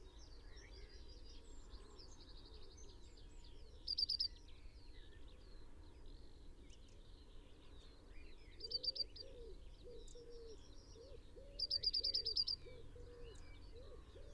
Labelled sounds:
Yellowhammer (Emberiza citrinella)
- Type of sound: call